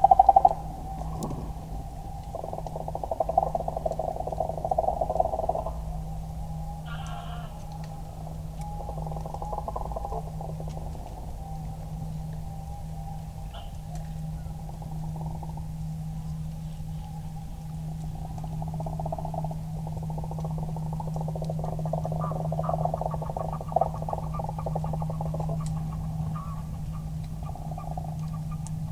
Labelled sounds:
Common Crane (Grus grus)